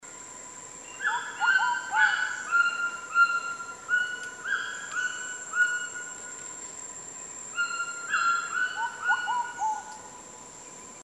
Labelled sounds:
Ruddy Pigeon (Patagioenas subvinacea)
- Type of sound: song
- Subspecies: bogotensis
- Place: Belterra, PA - Bacia 399, Brazil
- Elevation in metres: 399
- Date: 2010-11-04 8:03